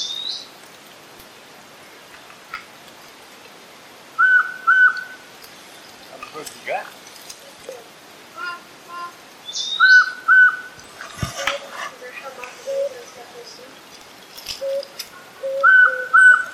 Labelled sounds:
East Brazilian Pygmy Owl (Glaucidium minutissimum)
- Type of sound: song